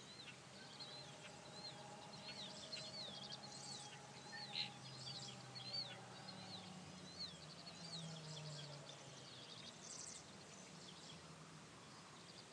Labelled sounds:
Bobolink (Dolichonyx oryzivorus)
- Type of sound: song